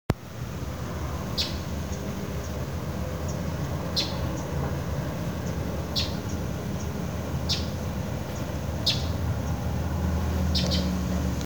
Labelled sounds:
Tropical Mockingbird (Mimus gilvus)
- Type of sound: call
- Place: Guatemala, Mixco, Sacatepéquez
- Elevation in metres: 1700
- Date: 2016-12-19 17:00